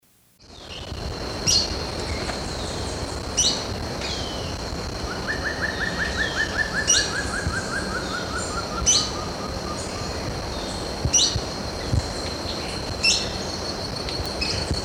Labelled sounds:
Plain-winged Antwren (Myrmotherula behni)
- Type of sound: calls
- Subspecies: behni
- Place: Napo: 3 km NW Guagua Sumaco, Ecuador
- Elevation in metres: 1260
- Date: 1996-08-27 07:00